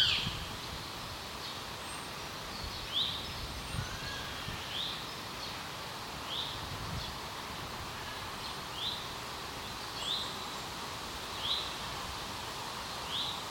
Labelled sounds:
Northern Goshawk (Accipiter gentilis)